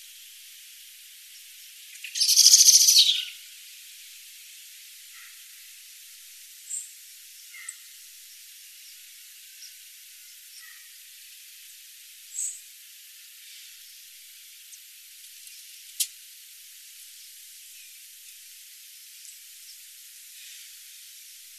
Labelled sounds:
Song Thrush (Turdus philomelos)
- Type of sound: song